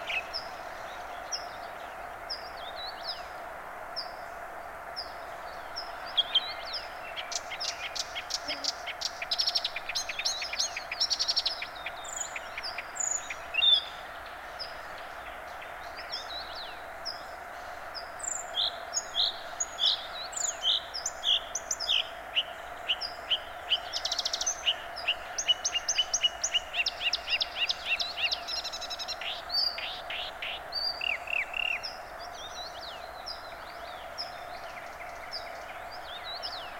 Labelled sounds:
Blyth's Reed Warbler (Acrocephalus dumetorum)
- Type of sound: song